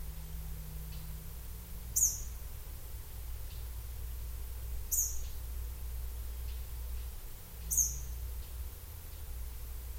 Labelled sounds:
Eastern Kingbird (Tyrannus tyrannus)
- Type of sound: call
- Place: 3 km south of Fishing Lake, SK, Canada
- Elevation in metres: 550
- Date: 2014-08-01 21:04
- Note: Modifications: None